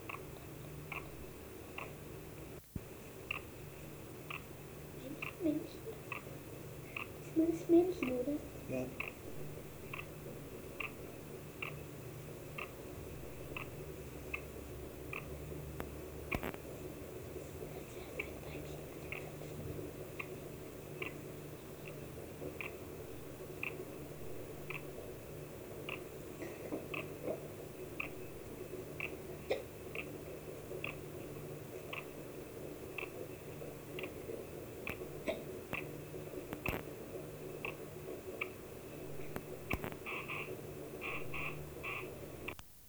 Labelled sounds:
Poecilimon inflatus